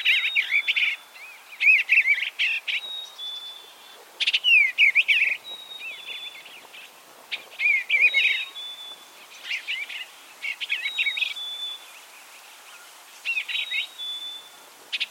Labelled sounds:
Eastern Bluebird (Sialia sialis)
- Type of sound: song